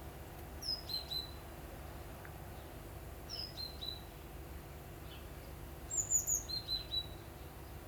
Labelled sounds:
Great Tit (Parus major)
- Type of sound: call
- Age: adult
- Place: Oakham, Rutland, England, United Kingdom
- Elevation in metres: 110
- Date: 2024-03-29 08:00
- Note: Calls from bird at edge of garden